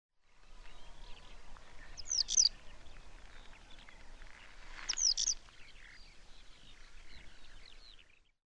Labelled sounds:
Black Lark (Melanocorypha yeltoniensis)
- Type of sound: call
- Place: Tselinograd, Kazakhstan
- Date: 2023-05-27 18:30